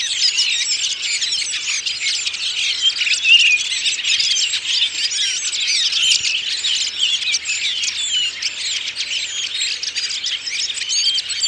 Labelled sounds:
Redwing (Turdus iliacus)